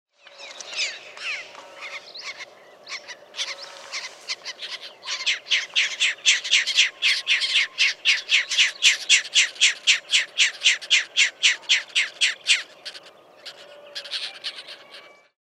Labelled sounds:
Chimango Caracara (Milvago chimango)
- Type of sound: call
- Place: Quetalmahue, Chiloé, X Región, Chile
- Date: 2018-12-05 08:00